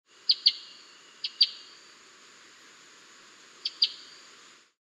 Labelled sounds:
Guianan Tyrannulet (Zimmerius acer)